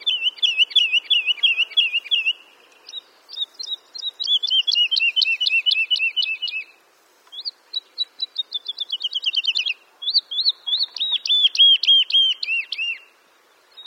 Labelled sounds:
Woodlark (Lullula arborea)
- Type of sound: song